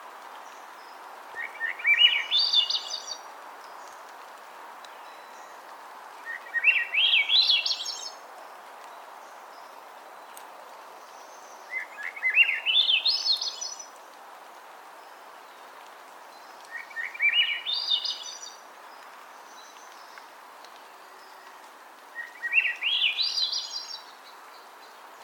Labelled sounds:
Swainson's Thrush (Catharus ustulatus)
- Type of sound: song
- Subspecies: oedicus
- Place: Half Moon Bay, San Mateo County, California, United States
- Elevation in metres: 10
- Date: 2020-06-21 07:00